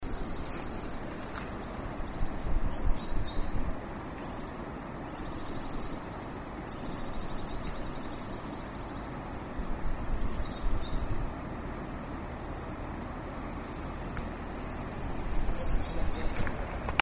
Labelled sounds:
Black-crowned White-eye (Zosterops atrifrons)
- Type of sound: song
- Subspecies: atrifrons
- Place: Sulawesi: above Poo Po near Kotamobagu, Indonesia
- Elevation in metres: 700
- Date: 2011-08-17 17:22
- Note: not seen singing but present. Identification based on comparison with other recordings of this species